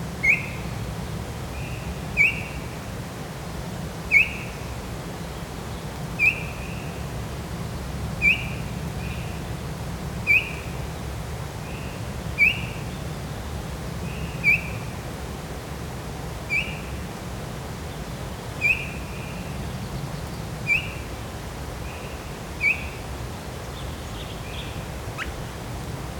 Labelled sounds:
Swainson's Thrush (Catharus ustulatus)